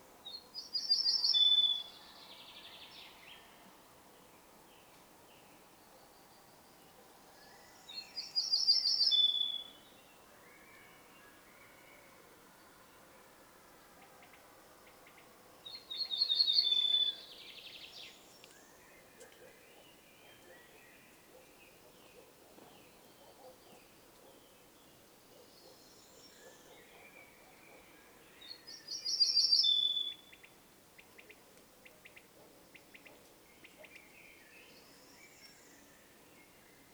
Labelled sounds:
Ortolan Bunting (Emberiza hortulana)
- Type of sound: song